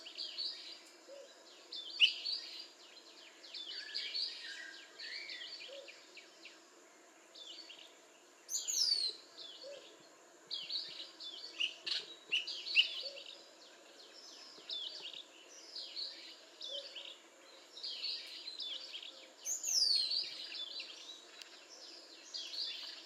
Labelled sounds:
Streak-backed Oriole (Icterus pustulatus)